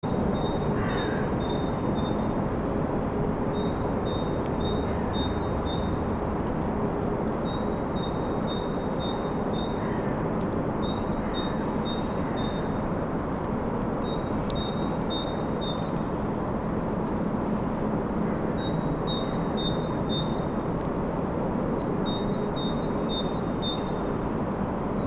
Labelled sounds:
Great Tit (Parus major)
- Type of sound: song
- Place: Cheboksary, gorod Cheboksary, Chuvash Republic, Russian Federation
- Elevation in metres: 140
- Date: 2014-03-10 10:00